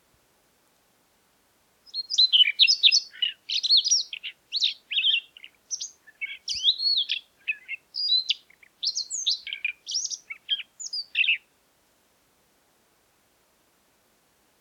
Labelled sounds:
Siberian Rubythroat (Calliope calliope)
- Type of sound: song